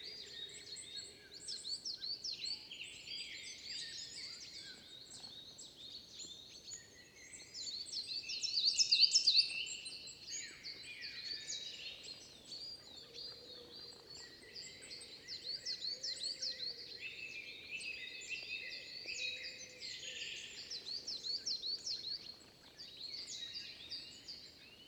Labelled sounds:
Coal Tit (Periparus ater)
- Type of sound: song